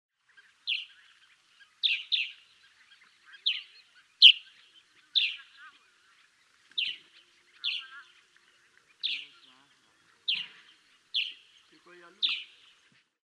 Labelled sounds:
Swainson's Sparrow (Passer swainsonii)
- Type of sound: song
- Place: Bilen Lodge area, Ethiopia
- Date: 2015-12-07 8:00